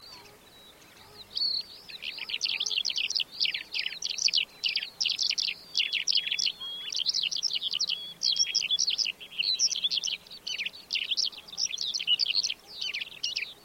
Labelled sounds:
Asian Short-toed Lark (Alaudala cheleensis)
- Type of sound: song
- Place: Dashinchilen, Bulgan, Mongolia
- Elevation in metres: 950
- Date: 2017-05-29 18:00